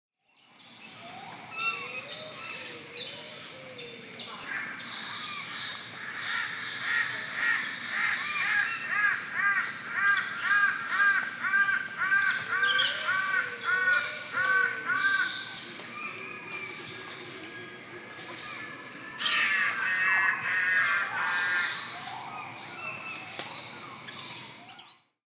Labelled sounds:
King Bird-of-paradise (Cicinnurus regius)
- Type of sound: call
- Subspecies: regius
- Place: near Malagufuk, Klasow Valley, Sorong, Papua Barat, Indonesia
- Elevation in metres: 100
- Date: 2019-08-19 16:00